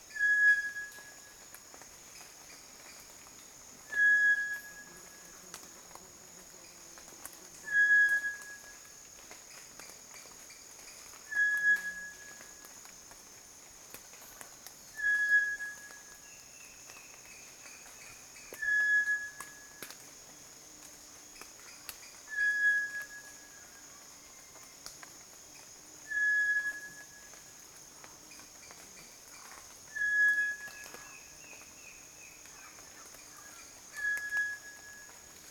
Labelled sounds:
Cinereous Tinamou (Crypturellus cinereus)
- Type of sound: song